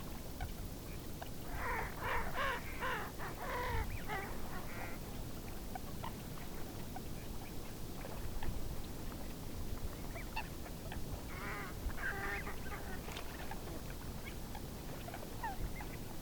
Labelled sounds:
American Coot (Fulica americana)
- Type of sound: call